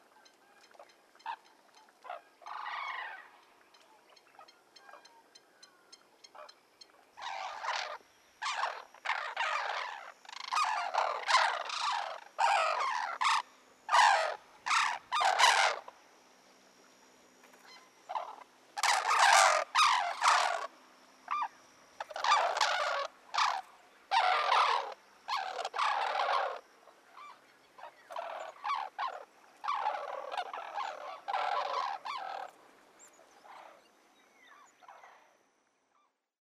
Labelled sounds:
Brolga (Antigone rubicunda)
- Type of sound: call, flight call
- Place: Bromfield Swamp, Queensland, Australia
- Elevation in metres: 750
- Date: 2015-08-19 08:00